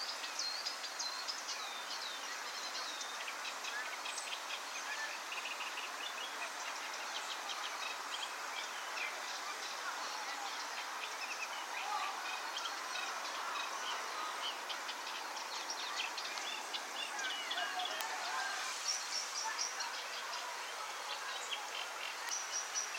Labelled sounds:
Eurasian Reed Warbler (Acrocephalus scirpaceus)
- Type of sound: song